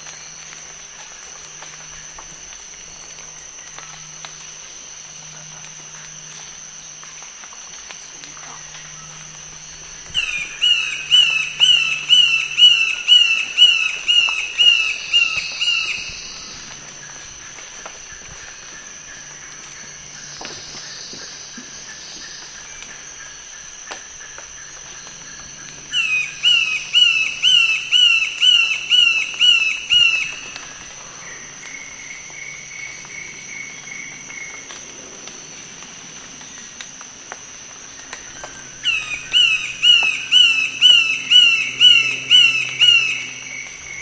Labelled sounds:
Checker-throated Woodpecker (Chrysophlegma mentale)
- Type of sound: song